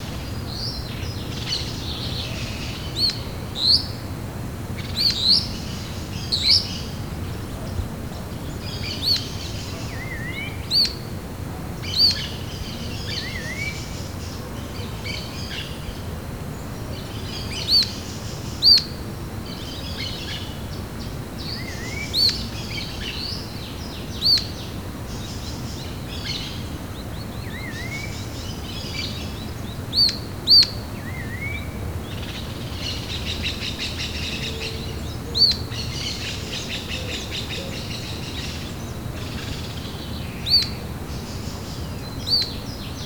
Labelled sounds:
Rough-legged Tyrannulet (Phyllomyias burmeisteri)
- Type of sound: call
- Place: Floresta Estadual Edmundo Navarro de Andrade (FEENA), Rio Claro, São Paulo, Brazil
- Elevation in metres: 650
- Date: 2019-08-07 09:35